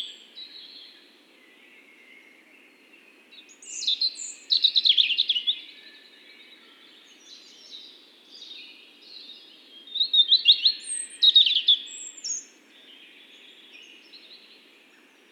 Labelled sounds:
European Robin (Erithacus rubecula)
- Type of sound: song